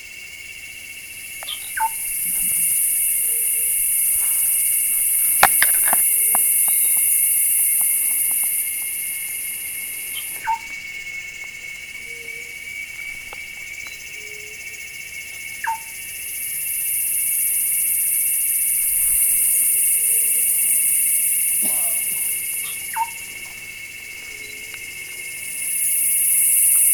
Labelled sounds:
Black-bellied Wren (Pheugopedius fasciatoventris)
- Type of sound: call
- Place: Carara National Park, Puntarenas Province, Costa Rica
- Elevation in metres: 20
- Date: 2020-03-03 09:30